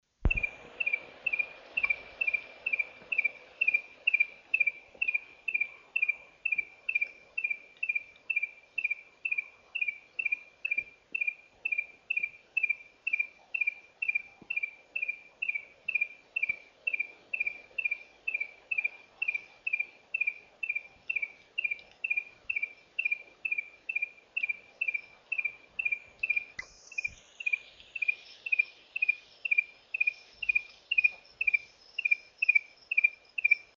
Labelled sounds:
Stierling's Wren-Warbler (Calamonastes stierlingi)
- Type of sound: Call
- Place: Kasanka National Park, Zambia
- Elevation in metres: 700
- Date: 2005-11-10 07:00